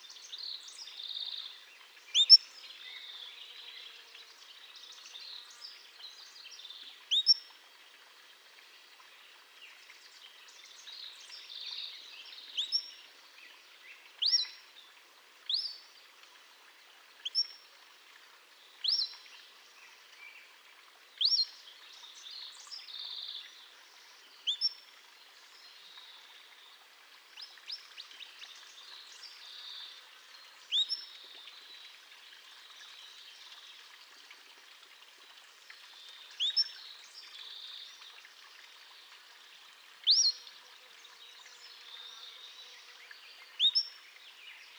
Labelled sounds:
Cordilleran Flycatcher (Empidonax occidentalis)
- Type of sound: song